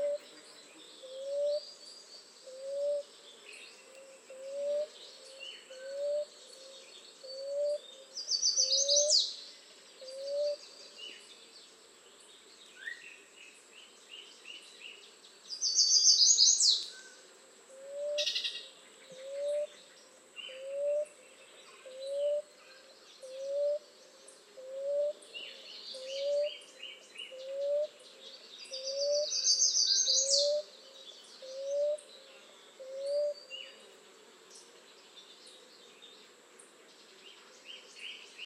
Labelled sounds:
Common Ground Dove (Columbina passerina)
- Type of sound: song